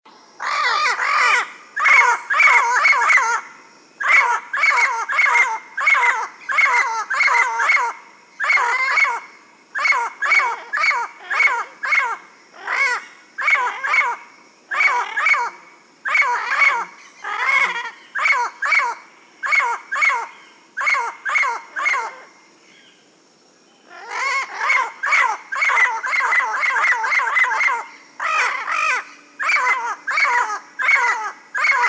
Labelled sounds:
Yellow-crowned Amazon (Amazona ochrocephala)
- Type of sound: call
- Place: Rio Chandless, Parque Estadual Chandless, Manoel Urbano, Acre, Brazil
- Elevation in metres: 190
- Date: 2008-02-25 6:30
- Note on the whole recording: DCB 611-8